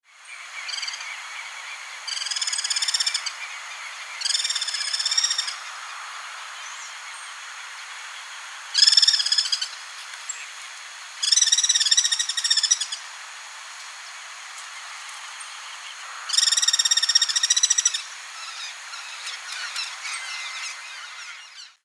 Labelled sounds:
Guira Cuckoo (Guira guira)
- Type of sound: song
- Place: Aurora del Palmar, Entre Rios, Argentina
- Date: 2005-04-15